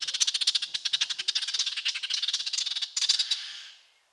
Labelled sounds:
Grey-barred Wren (Campylorhynchus megalopterus)
- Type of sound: call
- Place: San Pablo Etla, San Pablo Etla, Oaxaca, Mexico
- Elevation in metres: 2500
- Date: 2021-05-23 08:00